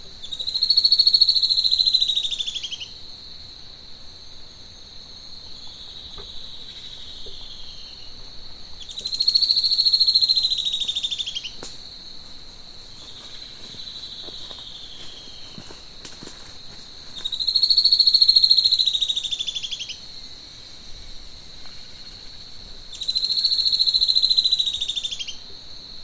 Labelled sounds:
Spot-winged Antbird (Myrmelastes leucostigma)
- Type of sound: song
- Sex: male
- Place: Posada de los Andakíes, Caquetá, Colombia
- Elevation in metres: 440
- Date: 2018-05-05 08:00